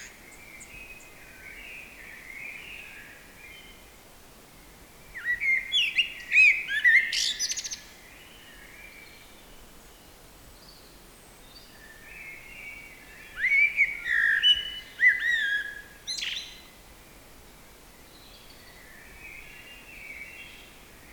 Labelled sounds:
Common Blackbird (Turdus merula)
- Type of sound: song